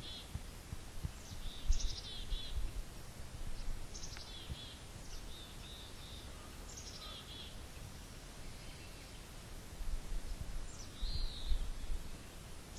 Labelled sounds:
Black-capped Chickadee (Poecile atricapillus)
- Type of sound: call